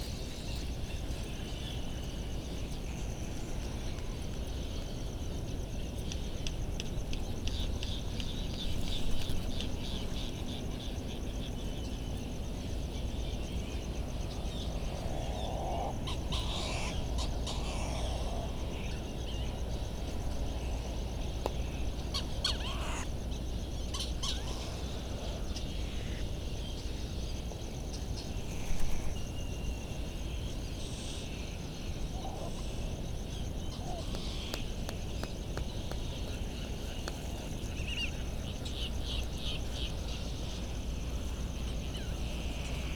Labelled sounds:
Bonin Petrel (Pterodroma hypoleuca)